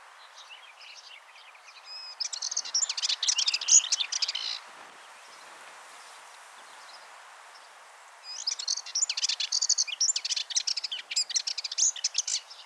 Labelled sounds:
Eastern Subalpine Warbler (Curruca cantillans)
- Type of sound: song
- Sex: male
- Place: Lesvos. Petrified Forest Park., Greece
- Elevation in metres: 220
- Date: 2023-05-03 12:24